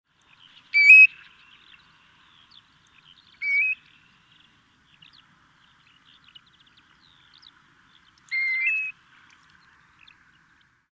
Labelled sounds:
European Golden Plover (Pluvialis apricaria)
- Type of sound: flight call
- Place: Gmina Leszno (near Leszno), warszawski zachodni, mazowieckie, Poland
- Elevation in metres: 90
- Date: 2018-03-11 16:50